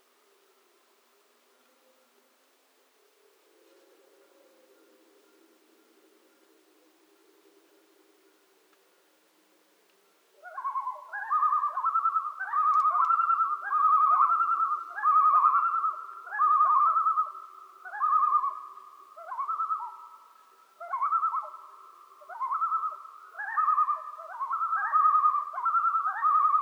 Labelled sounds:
Common Loon (Gavia immer)